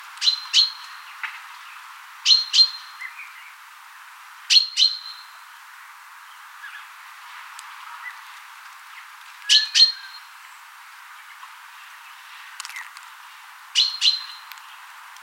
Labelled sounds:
Common Chaffinch (Fringilla coelebs)
- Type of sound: call
- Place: Augsburg, Vogelmauer 13, Germany
- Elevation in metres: 480
- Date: 2016-01-16 10:00
- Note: in city-habitat; on my balcony...to neighbors-gardens -- sound was trapped